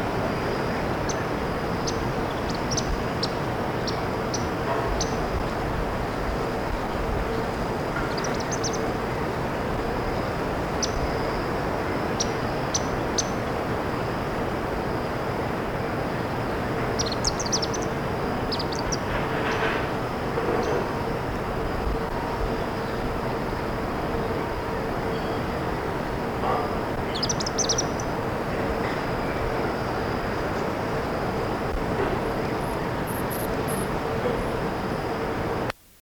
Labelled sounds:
Sooty Swift (Cypseloides fumigatus)
- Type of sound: call